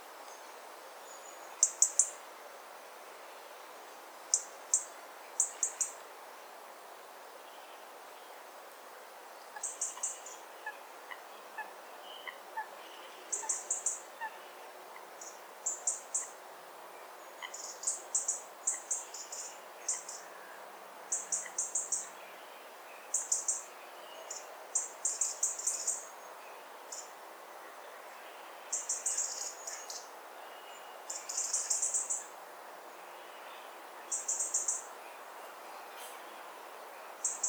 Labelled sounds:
European Robin (Erithacus rubecula)
- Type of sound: call